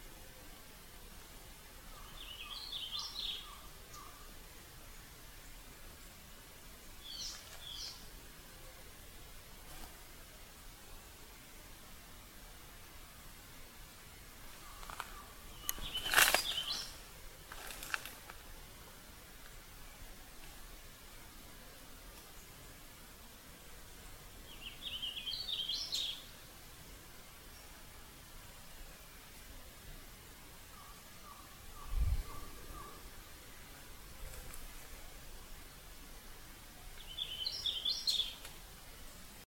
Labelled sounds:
Warbling Vireo (Vireo gilvus)